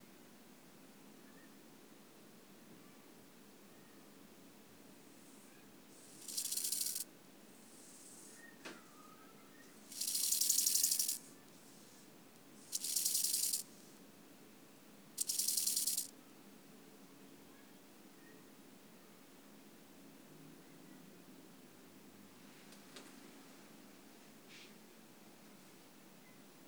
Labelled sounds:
Eisentraut's Bow-winged Grasshopper (Chorthippus eisentrauti)
- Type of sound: calling song
- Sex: male
- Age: adult
- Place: Lombardia, Bergamo, Passo di Vivione, Italy
- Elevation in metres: 1700
- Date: 1992-08-17
- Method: studio recording